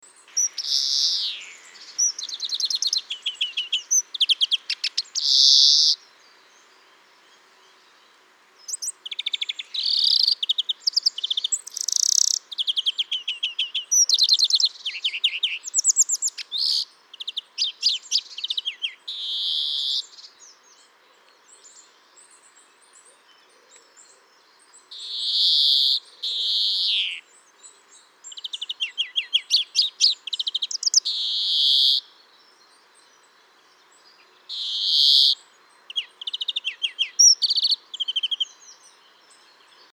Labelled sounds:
European Greenfinch (Chloris chloris)
- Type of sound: song
- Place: Rozenbroeken, Gent, Oost-Vlaanderen, Belgium
- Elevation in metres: 10
- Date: 2020-03-15